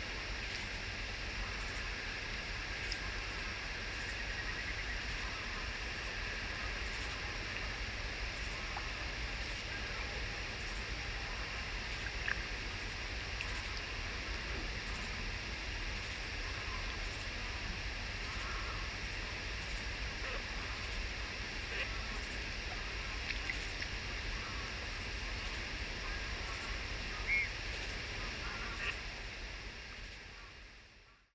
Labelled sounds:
Mute Swan (Cygnus olor)
- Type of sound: call
- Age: juvenile
- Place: Kallerö, Östhammar, Uppland, Sweden
- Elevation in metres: 10
- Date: 2016-09-17 04:00
- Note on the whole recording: Unclear if the ringing call towards the end is the same species